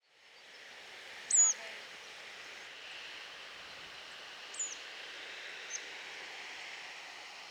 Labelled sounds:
Red-throated Pipit (Anthus cervinus)
- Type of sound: flight call
- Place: Arrondissement de Bastia (near Rogliano), Haute-Corse, Corsica, France
- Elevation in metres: 10
- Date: 2023-04-28 18:00